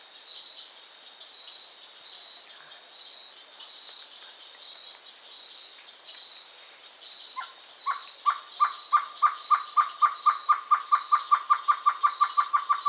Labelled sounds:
Great Antshrike (Taraba major)
- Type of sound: song
- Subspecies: melanurus
- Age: adult
- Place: Pañacocha (near El Retiro), Shushufindi, Sucumbíos, Ecuador
- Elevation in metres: 220
- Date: 2023-06-28 17:15
- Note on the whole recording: Natural vocalizations from single individual in dense undergrowth of woods along Rio Napo